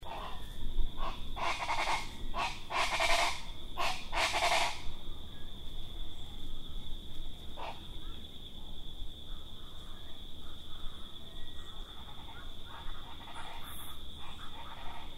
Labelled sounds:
Colombian Chachalaca (Ortalis columbiana)
- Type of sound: song
- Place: Reserva Forestal Protectora (RFP) Cerro de Quininí, Tibacuy, Cundinamarca, Colombia
- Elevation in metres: 1700
- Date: 2014-01-11 09:15